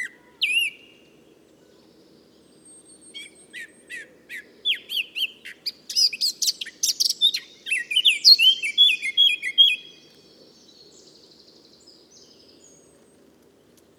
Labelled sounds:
Eurasian Blackcap (Sylvia atricapilla)
- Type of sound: song